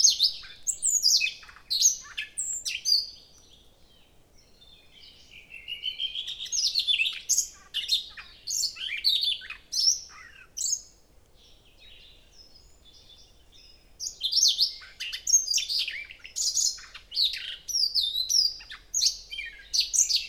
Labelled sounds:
Siberian Rubythroat (Calliope calliope)
- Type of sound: song